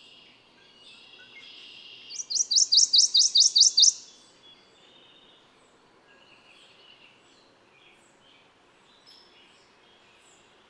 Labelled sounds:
Prothonotary Warbler (Protonotaria citrea)